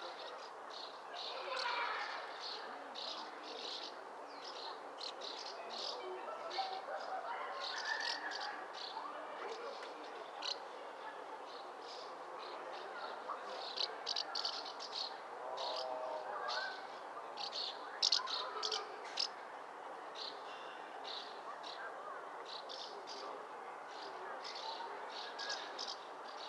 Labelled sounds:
Common House Martin (Delichon urbicum)
- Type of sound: flight call